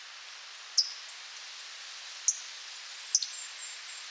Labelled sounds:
Yellowhammer (Emberiza citrinella)
- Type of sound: call, flight call
- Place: Hov, Uppsala, Uppsala län, Sweden
- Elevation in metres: 30
- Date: 2021-10-14 11:11